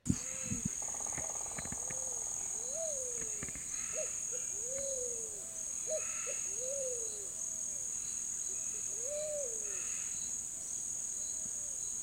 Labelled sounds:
Pale-vented Pigeon (Patagioenas cayennensis)
- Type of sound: song
- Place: Huila, San Agustin, Colombia
- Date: 1990-12-17